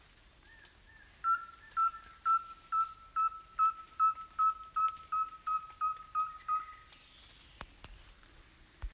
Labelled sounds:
Rusty-belted Tapaculo (Liosceles thoracicus)
- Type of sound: song
- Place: Reserva Natural La Isla Escondida, Colombia
- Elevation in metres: 850
- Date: 2020-01-28 06:30
- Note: A single close singing bird near the yellow trail